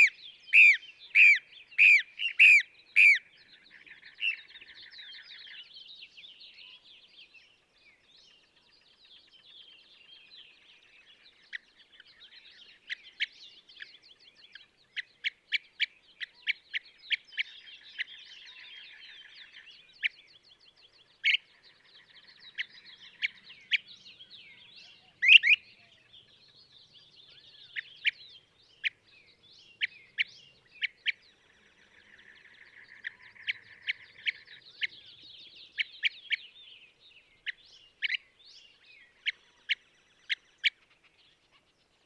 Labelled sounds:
Brown-crested Flycatcher (Myiarchus tyrannulus)
- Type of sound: call